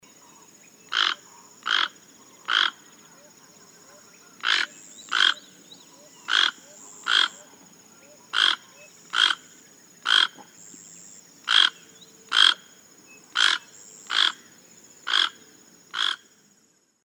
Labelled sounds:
Toco Toucan (Ramphastos toco)
- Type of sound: call
- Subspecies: albogularis
- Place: Passo do Lontra, Pantanal de Miranda, MS, Brazil
- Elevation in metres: 90
- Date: 2000-01-15 06:42
- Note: Fazenda Santa Clara. In an isolated tree in pasture